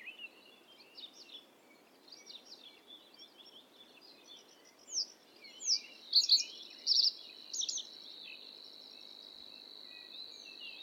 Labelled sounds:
Common Reed Bunting (Emberiza schoeniclus)
- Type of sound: begging call